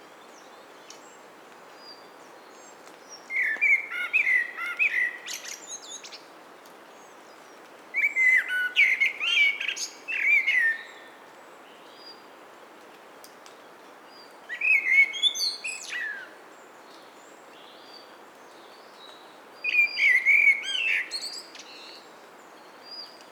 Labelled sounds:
Common Blackbird (Turdus merula)
- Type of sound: song